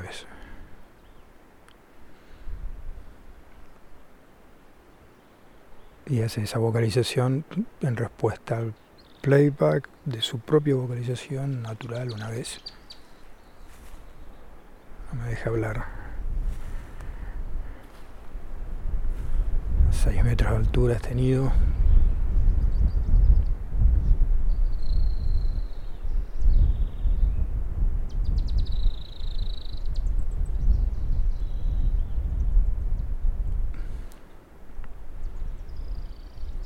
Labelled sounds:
Buff-winged Cinclodes (Cinclodes fuscus)